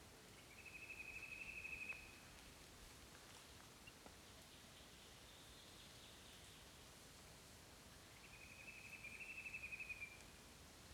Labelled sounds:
Large Woodshrike (Tephrodornis virgatus)
- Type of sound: call, song
- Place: Ming Feng boardwalk trail at Jianfengling, Hainan Sheng, China
- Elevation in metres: 950
- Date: 2023-03-13 10:00